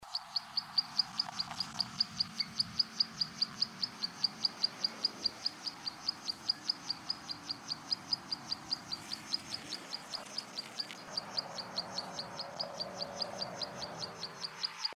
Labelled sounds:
Karoo Prinia (Prinia maculosa)
- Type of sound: alarm call
- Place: Matzikama Local Municipality (near Klawer), West Coast DC, Western Cape, South Africa
- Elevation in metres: 40
- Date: 2019-11-11 17:00